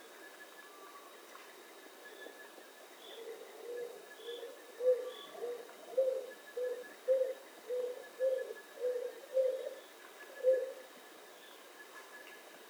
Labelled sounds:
Narina Trogon (Apaloderma narina)
- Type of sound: song